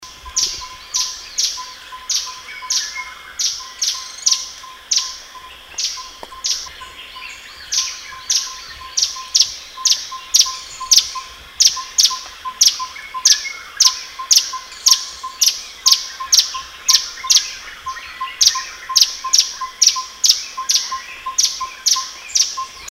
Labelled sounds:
Black-faced Rufous Warbler (Bathmocercus rufus)
- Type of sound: call
- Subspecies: rufus
- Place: Mount Kupe, Max's Trail, Nyasoso, Cameroon
- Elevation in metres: 1200
- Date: 2012-03-31
- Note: two birds moving through thick understory after playback of XC99015